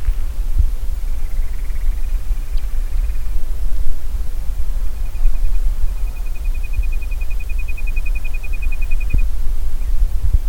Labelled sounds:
Darwin's Nothura (Nothura darwinii)
- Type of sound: song